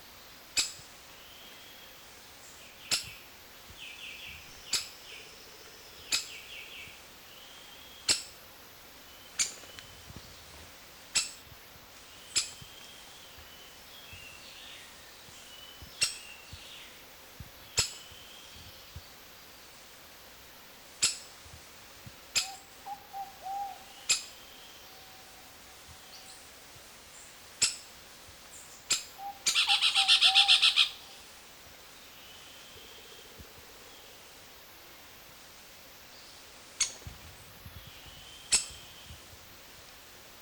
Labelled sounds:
Smoky-brown Woodpecker (Leuconotopicus fumigatus)
- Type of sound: call